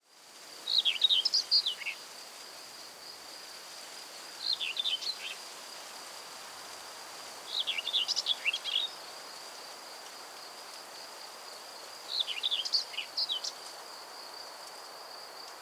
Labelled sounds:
Common Whitethroat (Curruca communis)
- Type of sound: song
- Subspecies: communis
- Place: Albaret-le-Comtal, Lozère, Languedoc-Roussillon Midi-Pyrénées, France
- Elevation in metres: 1100
- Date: 2016-06-26 18:50